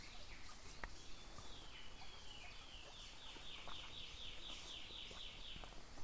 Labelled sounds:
Riverbank Warbler (Myiothlypis rivularis)
- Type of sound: song
- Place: Cananéia, São Paulo, Brazil
- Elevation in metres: 50
- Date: 2018-09-08 07:50
- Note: The audio has been cut to reduce size